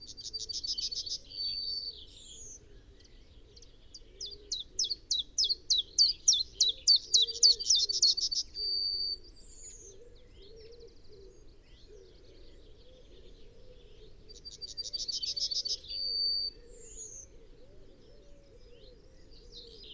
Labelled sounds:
Common Chiffchaff (Phylloscopus collybita)
- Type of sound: call